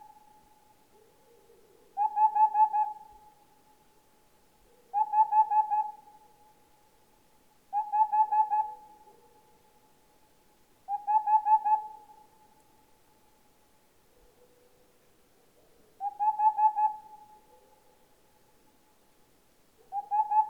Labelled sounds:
Boreal Owl (Aegolius funereus)
- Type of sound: song